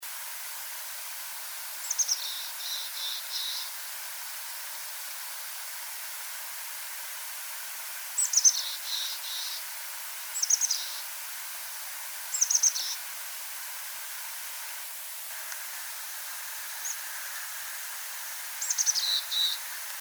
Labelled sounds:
Mountain Chickadee (Poecile gambeli)
- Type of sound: call
- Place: Kelowna, Central Okanagan, British Columbia, Canada
- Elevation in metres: 460
- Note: Natural 'scold' call of a bird in ponderosa pine woodland near suburb. Inferior recording equipment, tape hiss